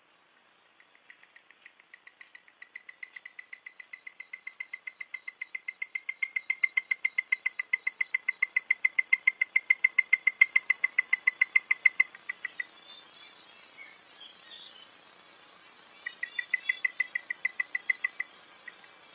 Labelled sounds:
Crested Honey Buzzard (Pernis ptilorhynchus)
- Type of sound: call
- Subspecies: orientalis
- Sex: female
- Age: adult
- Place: Northern Taiwan, Taiwan
- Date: 2021-07-07 08:19